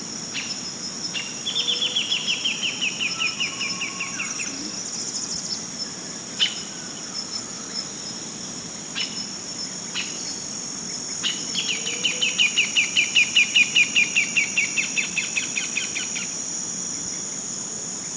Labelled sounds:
Pale-legged Hornero (Furnarius leucopus)